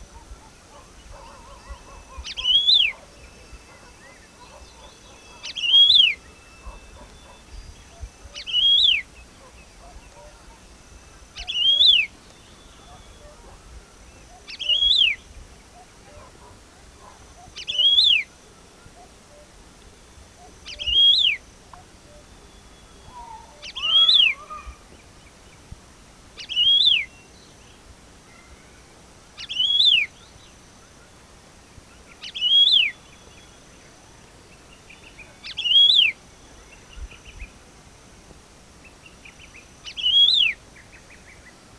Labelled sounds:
Bhutan Laughingthrush (Trochalopteron imbricatum)
- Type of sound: song